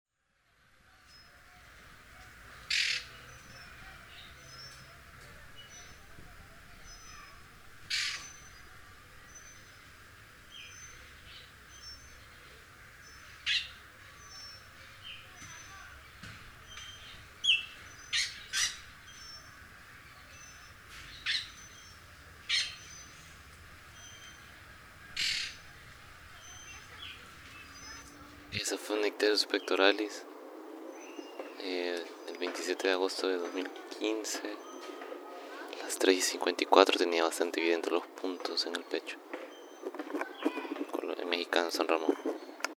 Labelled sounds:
Spot-breasted Oriole (Icterus pectoralis)
- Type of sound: call
- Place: Mejicanos, San Salvador, San Salvador, El Salvador
- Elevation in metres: 750
- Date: 2015-08-27 16:00
- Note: Amplified recording. Identified by spots in the breast